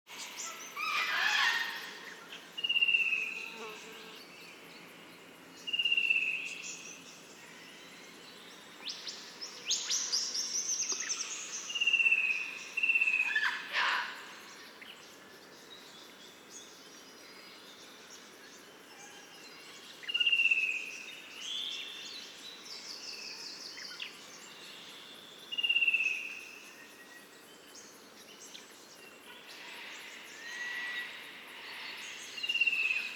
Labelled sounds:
Sulphur-crested Cockatoo (Cacatua galerita)
- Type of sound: call
- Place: Sherbrooke Forest, Belgrave, Victoria, Australia
- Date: 2012-01-01 08:46